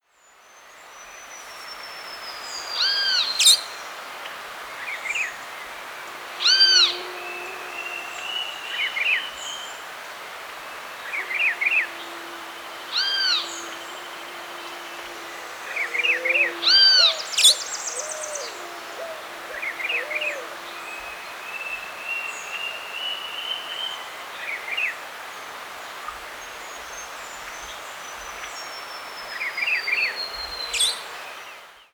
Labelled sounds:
Swallow Tanager (Tersina viridis)
- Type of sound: call, song
- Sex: male
- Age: adult
- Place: Libertador General San Martín Department, Misiones, Misiones Province, Argentina
- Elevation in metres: 170
- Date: 2020-09-17 11:00
- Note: Un individuo posado en unos gajos secos en estrato alto, visible , al borde de una picada selvática, vocalizando notas aisladas. Reserva Privada Curindy